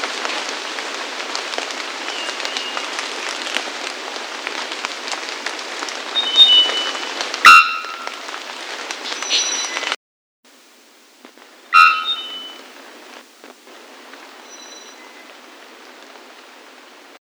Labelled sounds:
Three-wattled Bellbird (Procnias tricarunculatus)
- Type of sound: song